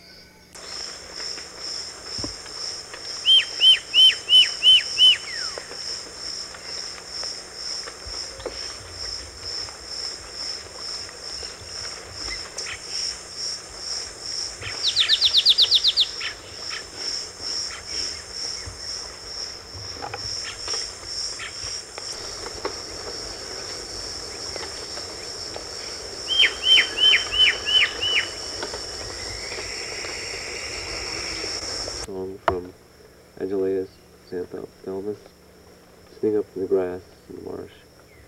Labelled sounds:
Pale-eyed Blackbird (Agelasticus xanthophthalmus)
- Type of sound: call, song
- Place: Cocha Juarez, Manu National Park, Dpto. Madre de Dios, Peru
- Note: second of the three vocalizations is song